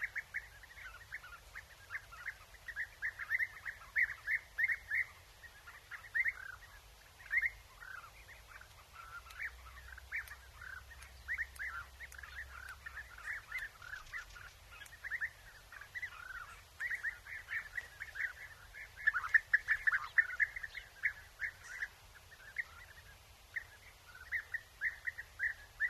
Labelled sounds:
European Bee-eater (Merops apiaster)